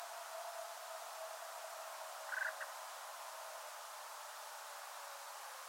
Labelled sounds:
Common Moorhen (Gallinula chloropus)
- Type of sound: nocturnal flight call
- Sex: male
- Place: Bekemaheerd, Groningen, Groningen, Netherlands
- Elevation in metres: 0
- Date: 2020-04-04 03:00